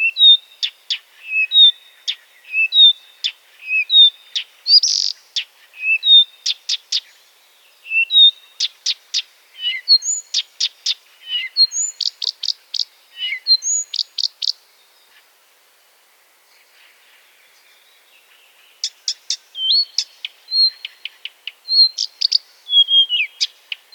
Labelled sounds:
Blyth's Reed Warbler (Acrocephalus dumetorum)
- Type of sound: song